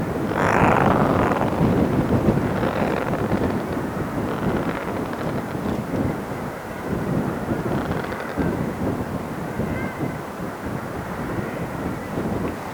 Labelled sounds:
Razorbill (Alca torda)
- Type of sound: call, song
- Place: Westfjords Region, Iceland
- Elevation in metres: 140
- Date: 2018-07-19 22:00